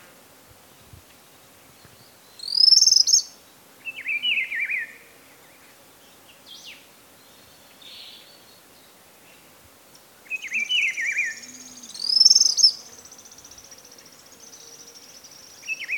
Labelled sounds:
Plain Inezia (Inezia inornata)
- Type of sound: song
- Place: Filadelfia, Boquerón, Paraguay
- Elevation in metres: 150
- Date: 2014-09-20 07:30